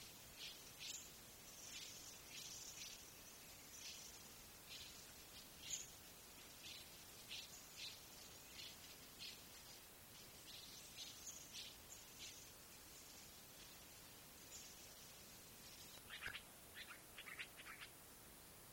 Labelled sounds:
Sumatran Wren-Babbler (Napothera albostriata)